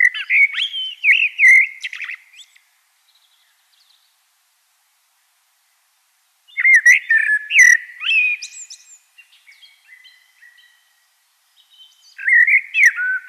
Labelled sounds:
Common Blackbird (Turdus merula)
- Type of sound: song